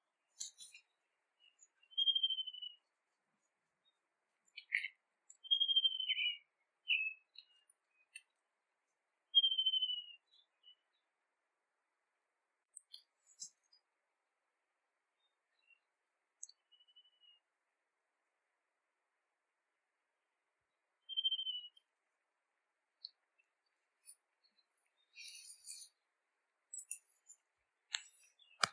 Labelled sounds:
Dusky Grouse (Dendragapus obscurus)
- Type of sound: alarm call, call
- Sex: female
- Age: adult
- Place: Lamoille, Elko County, Nevada, United States
- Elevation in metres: 2600
- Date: 2022-07-13 18:30
- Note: fledglings present, apparently giving this call in response to our presence